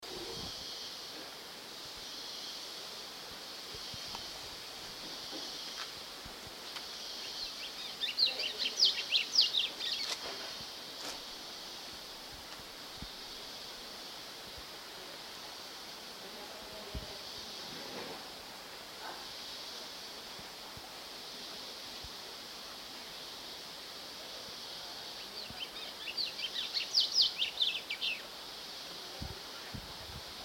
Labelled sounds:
Variable Seedeater (Sporophila corvina)
- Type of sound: song
- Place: Rio San Juan, Nicaragua
- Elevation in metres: 90
- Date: 2014-09-20 11:30